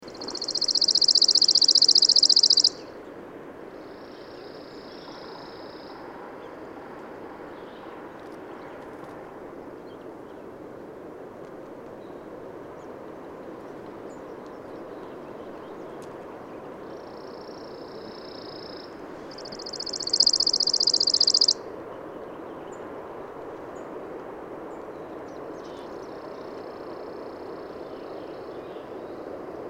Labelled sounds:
Chipping Sparrow (Spizella passerina)
- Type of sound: song
- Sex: male
- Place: Bethel Ridge Road, WA, United States
- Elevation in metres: 1600
- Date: 2019-05-02 07:00